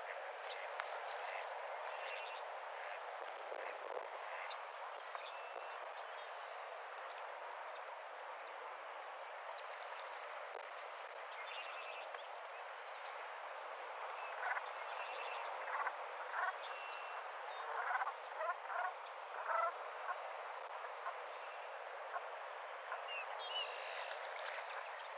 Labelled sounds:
American Black Duck (Anas rubripes)
- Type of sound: call